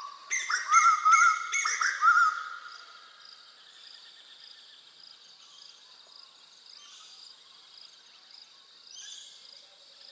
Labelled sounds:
Pacific Koel (Eudynamys orientalis)